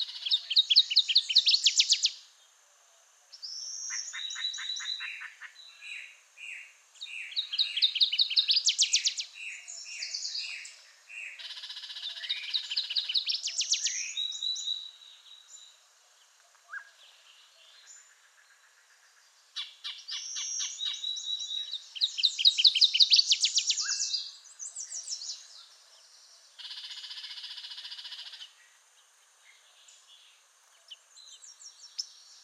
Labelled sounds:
Northern Waterthrush (Parkesia noveboracensis)